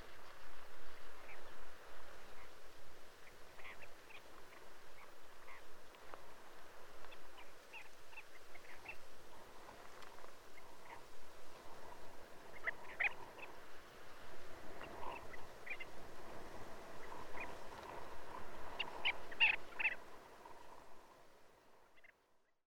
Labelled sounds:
Chestnut-bellied Sandgrouse (Pterocles exustus)
- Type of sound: flight call